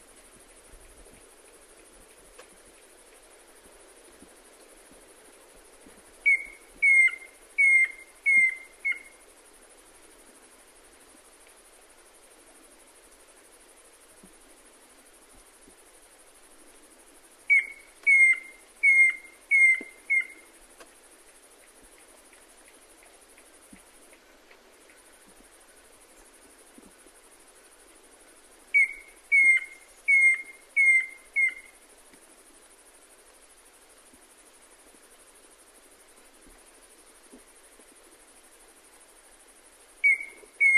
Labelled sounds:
Muisca Antpitta (Grallaria rufula)
- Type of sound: song?